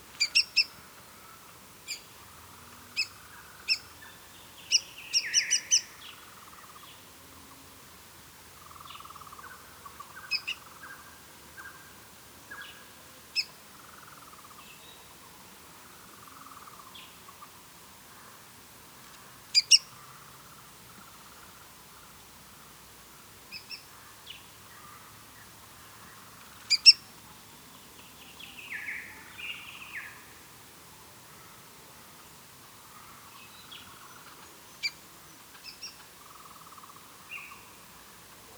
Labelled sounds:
Black-headed Honeyeater (Melithreptus affinis)
- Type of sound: call